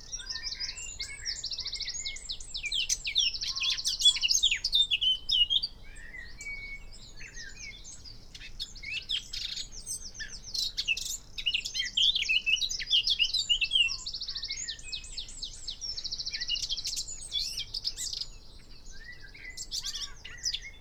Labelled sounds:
Eurasian Blackcap (Sylvia atricapilla)
- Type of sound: song